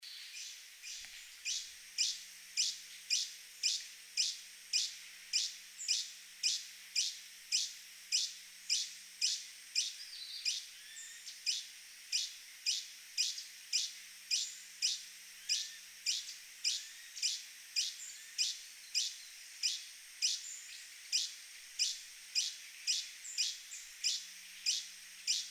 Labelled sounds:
Long-billed Hermit (Phaethornis longirostris)
- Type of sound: song
- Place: Chan Chich lodge, Belize
- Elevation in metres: 140
- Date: 2019-03-04 09:30